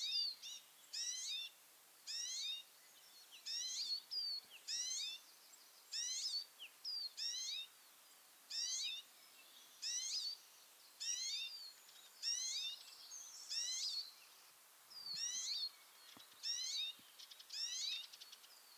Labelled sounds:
Lesser Redpoll (Acanthis cabaret)
- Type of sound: call